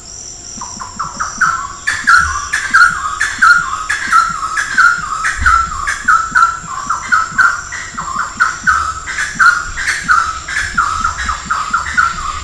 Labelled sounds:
Brown Wood Rail (Aramides wolfi)
- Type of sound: song